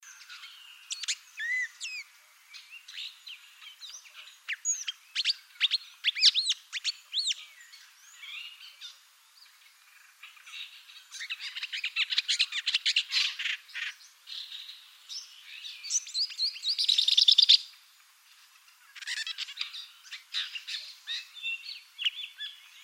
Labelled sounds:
Burmese Shrike (Lanius collurioides)
- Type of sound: song
- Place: Tmat Boey, Preah Vihear Province, Cambodia
- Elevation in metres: 70
- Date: 2015-03-05 09:30